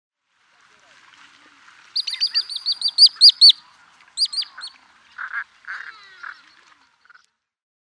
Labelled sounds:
Wood Sandpiper (Tringa glareola)